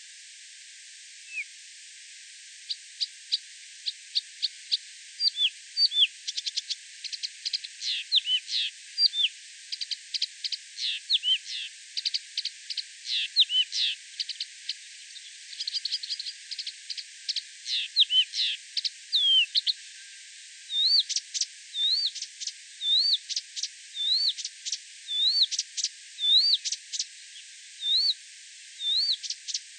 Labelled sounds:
Blyth's Reed Warbler (Acrocephalus dumetorum)